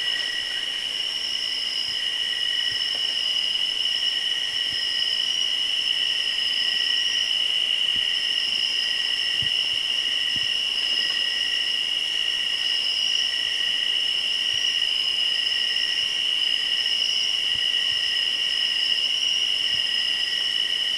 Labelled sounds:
Mottled Owl (Strix virgata)
- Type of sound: song